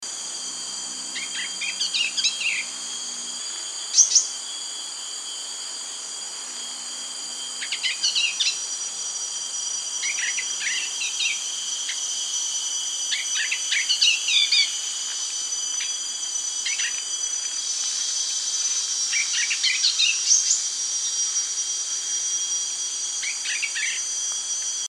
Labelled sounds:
Hairy-backed Bulbul (Tricholestes criniger)
- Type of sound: song
- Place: Johor, Panti Forest Reserve, Bunker Trail, c.1km, Malaysia
- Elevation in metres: 30
- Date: 2013-03-23 12:29